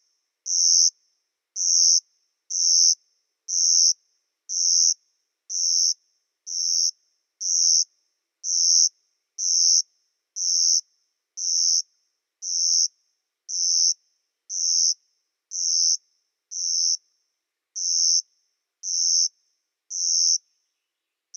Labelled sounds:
Baikal Bush Warbler (Locustella davidi)
- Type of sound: song